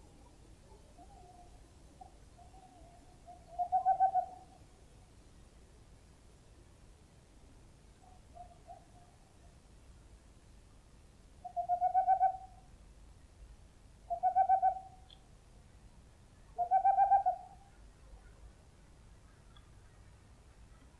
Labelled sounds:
Boreal Owl (Aegolius funereus)
- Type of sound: song